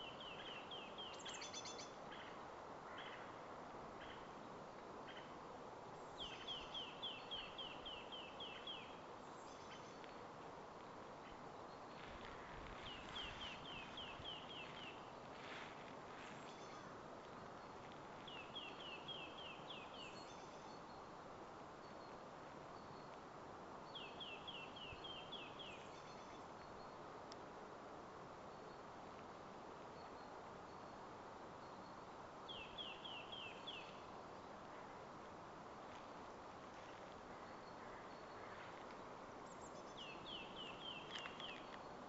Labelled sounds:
Eurasian Nuthatch (Sitta europaea)
- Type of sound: song